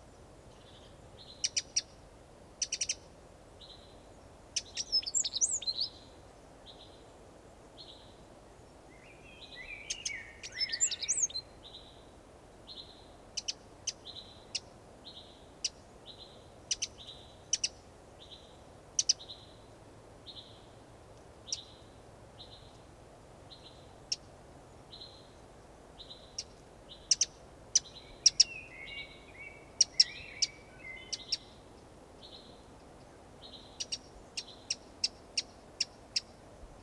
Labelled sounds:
Eurasian Wren (Troglodytes troglodytes)